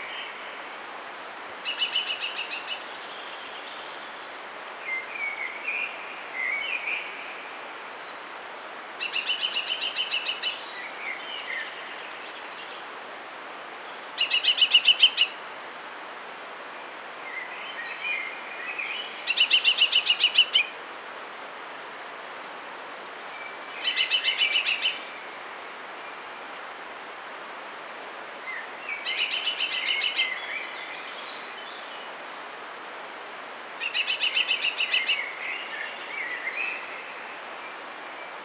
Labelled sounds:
Common Chaffinch (Fringilla coelebs)